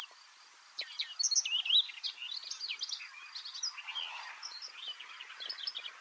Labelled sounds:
Barred Warbler (Curruca nisoria)
- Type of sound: song
- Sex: male
- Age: adult
- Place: Kupina, Općina Oprisavci, Brodsko-posavska županija, Croatia
- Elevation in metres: 80
- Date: 2021-05-01 09:30